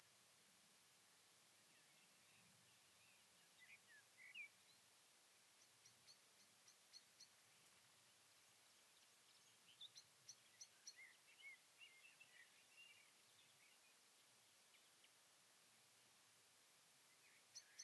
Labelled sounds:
Common Blackbird (Turdus merula)
- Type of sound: song
- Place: Saint-Amand-les-Eaux, Nord, Hauts-de-France, France
- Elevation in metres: 20
- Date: 2019-06-14 13:30